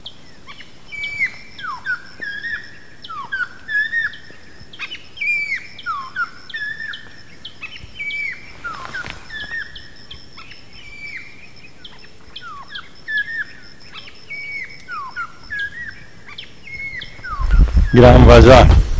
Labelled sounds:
Greater Vasa Parrot (Coracopsis vasa)
- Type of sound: song
- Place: above Mvouni, Grand Comoro, Comoros
- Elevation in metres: 1300
- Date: 2011-01-08 18:00